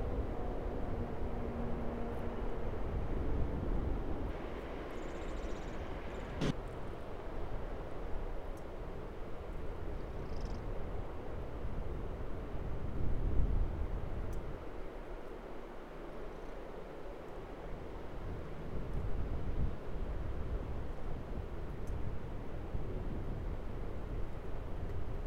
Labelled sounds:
Buff-winged Cinclodes (Cinclodes fuscus)
- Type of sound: call